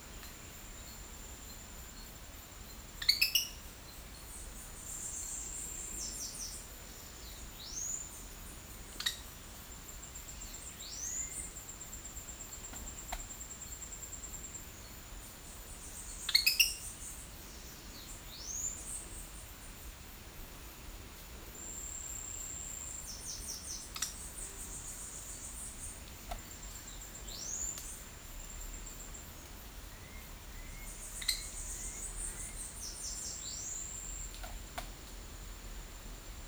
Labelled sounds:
Buff-breasted Tody-Tyrant (Hemitriccus mirandae)
- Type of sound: call, flight call, subsong
- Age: adult
- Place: Saloá, Pernambuco, Brazil
- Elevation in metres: 950
- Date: 2022-10-26 11:00
- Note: The recording was amplified in 18dB and then compressed from a native .wav format. The bird was observed among vines in a secondary forest edge